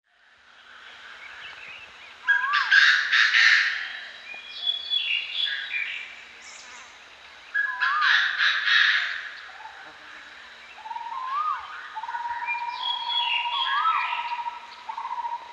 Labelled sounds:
Chinese Francolin (Francolinus pintadeanus)
- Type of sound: song
- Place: Chhep, Cambodia
- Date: 2002-03-12